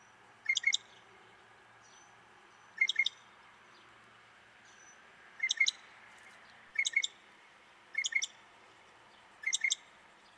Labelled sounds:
Loggerhead Shrike (Lanius ludovicianus)